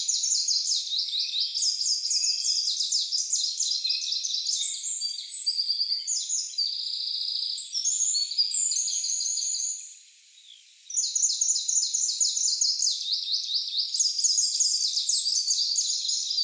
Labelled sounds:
Greenish Warbler (Phylloscopus trochiloides)
- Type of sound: song